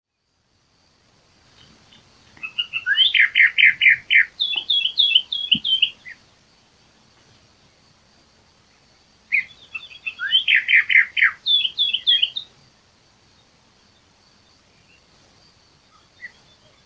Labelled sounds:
Eastern Orphean Warbler (Curruca crassirostris)
- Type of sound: song
- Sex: male
- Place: Markov kamak, Strelcha, Pazardzhik Province, Bulgaria
- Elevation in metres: 600
- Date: 2016-05-08 18:15